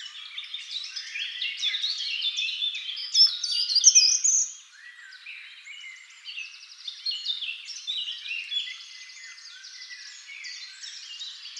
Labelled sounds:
Short-toed Treecreeper (Certhia brachydactyla)
- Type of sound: song